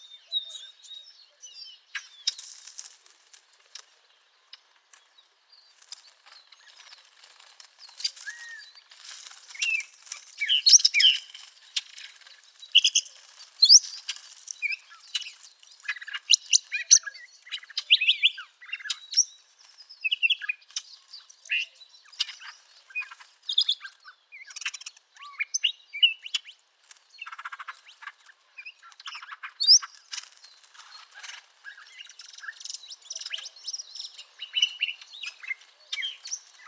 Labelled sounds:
Curve-billed Thrasher (Toxostoma curvirostre)